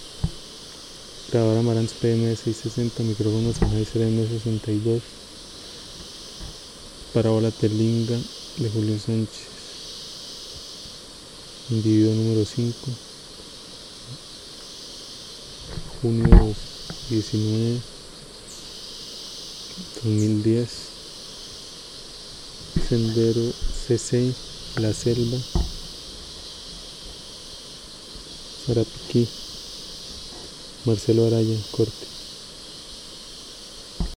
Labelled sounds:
Long-billed Hermit (Phaethornis longirostris)
- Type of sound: song